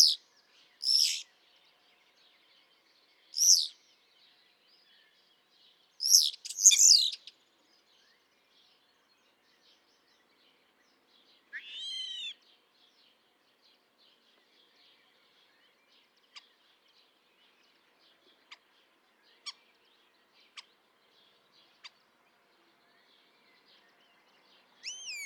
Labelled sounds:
Common Starling (Sturnus vulgaris)
- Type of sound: song